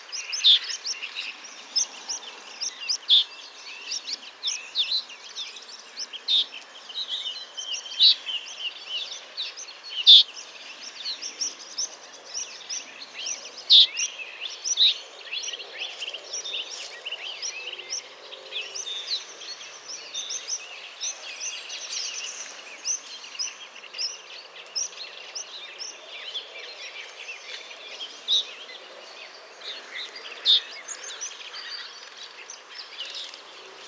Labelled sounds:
Common Reed Bunting (Emberiza schoeniclus)
- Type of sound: "dzieuh" call, call, very raspy
- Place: Corbreuse, Essonne, Île-de-France, France
- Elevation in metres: 150
- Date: 2020-01-18 09:00